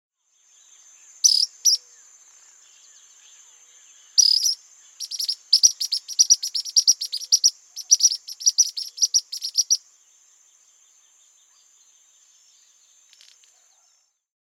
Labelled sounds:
Spotted Tody-Flycatcher (Todirostrum maculatum)
- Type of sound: duet
- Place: Weg naar Zee, Paramaribo, Suriname
- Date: 2016-03-14